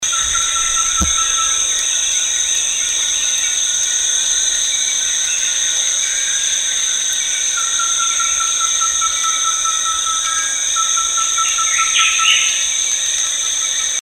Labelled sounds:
Yellow-throated Tinkerbird (Pogoniulus subsulphureus)
- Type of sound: song
- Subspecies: flavimentum
- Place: Korup National Park, Cameroon
- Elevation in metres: 50
- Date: 2012-03-30